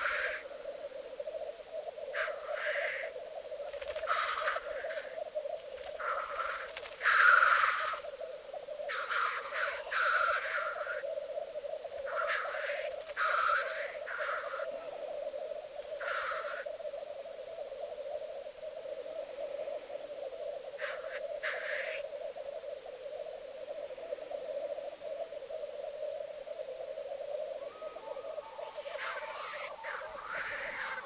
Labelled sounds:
Black Grouse (Lyrurus tetrix)
- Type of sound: lekking